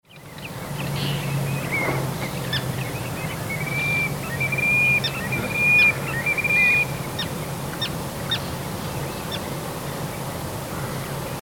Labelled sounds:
Terek Sandpiper (Xenus cinereus)
- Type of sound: song
- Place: Finland Oulu, Finland
- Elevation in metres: 0
- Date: 1982-06-27